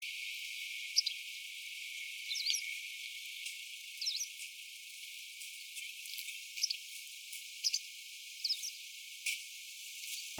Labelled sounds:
White Wagtail (Motacilla alba)
- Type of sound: call
- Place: Elbrusskiy rayon, Kabardino-Balkarskaya Republits, Russian Federation
- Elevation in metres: 900
- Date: 2016-10-11 07:00